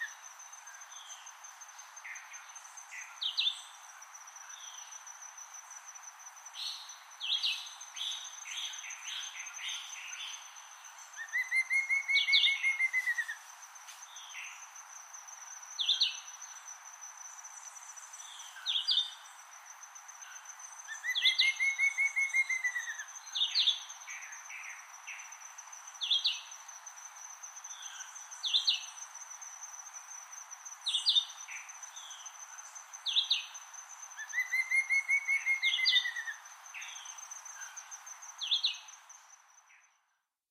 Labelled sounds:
Spot-breasted Antvireo (Dysithamnus stictothorax)
- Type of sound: song